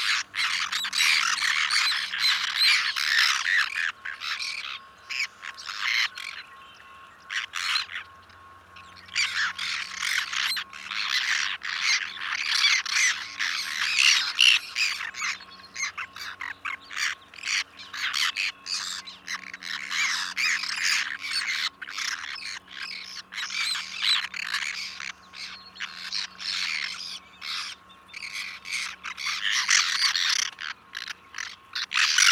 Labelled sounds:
Black Tern (Chlidonias niger)
- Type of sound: call